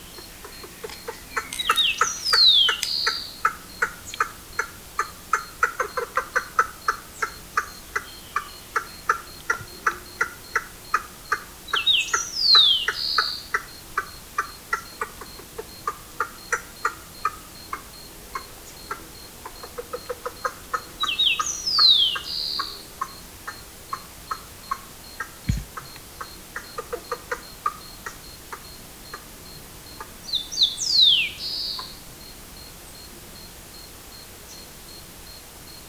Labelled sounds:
Andean Motmot (Momotus aequatorialis)
- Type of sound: call